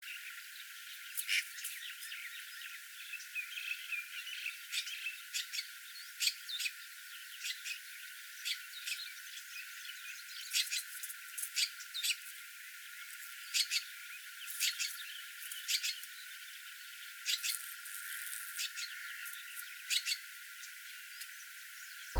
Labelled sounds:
Lesser Grey Shrike (Lanius minor)
- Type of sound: call
- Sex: male
- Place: Kazminwody, Saryagash District, South Kazakhstan, Kazakhstan
- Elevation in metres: 360
- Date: 2014-05-13 06:00